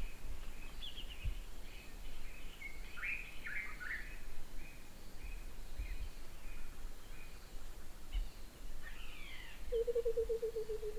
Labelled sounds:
Burchell's Coucal (Centropus burchellii)
- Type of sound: song